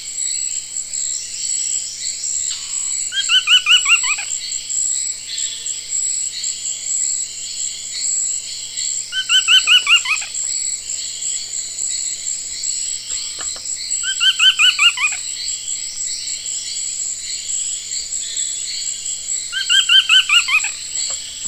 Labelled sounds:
Buff-throated Foliage-gleaner (Automolus ochrolaemus)
- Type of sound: song